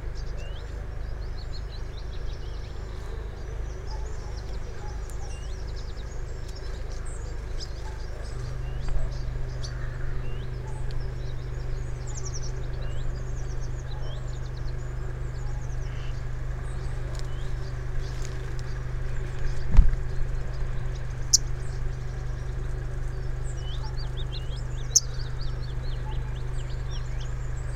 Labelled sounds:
Spotted Flycatcher (Muscicapa striata)
- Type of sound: alarm call